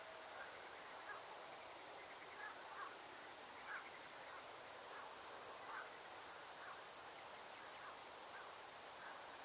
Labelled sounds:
Black-crowned Night Heron (Nycticorax nycticorax)
- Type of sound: flight call, nocturnal flight call
- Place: Arrondissement de Vannes (near Sérent), Morbihan, Brittany, France
- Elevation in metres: 60
- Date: 2024-04-15 00:30